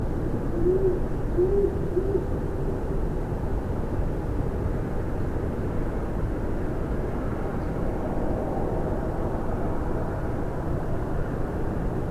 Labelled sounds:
Great Horned Owl (Bubo virginianus)
- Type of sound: song
- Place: Lomas de Tecamachalco, Mexico DF, Mexico
- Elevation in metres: 2400
- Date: 2016-03-05 06:00